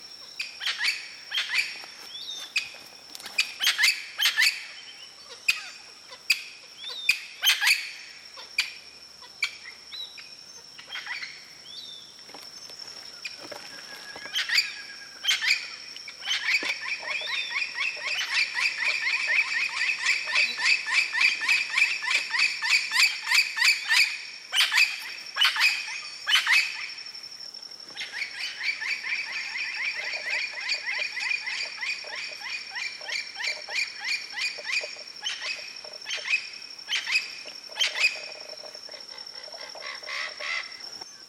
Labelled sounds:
Orange-winged Amazon (Amazona amazonica)
- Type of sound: song
- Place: Porto Franco, Maranhão Ecopousada Brasil, Brazil
- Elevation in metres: 280
- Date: 2022-12-07 7:09